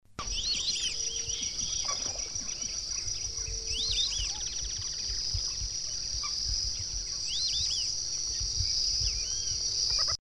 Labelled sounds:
White-faced Whistling Duck (Dendrocygna viduata)
- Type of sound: flight call
- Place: Reserva Ecológica de Guapiaçu, RJ, Brazil
- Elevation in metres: 30
- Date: 2006-10-16 07:00